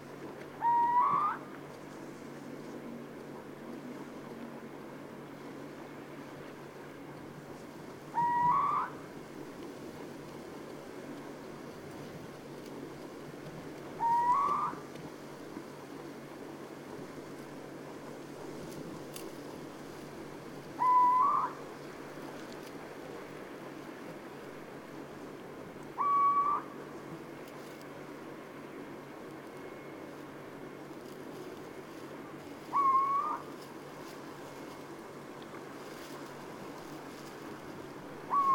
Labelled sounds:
Little Owl (Athene noctua)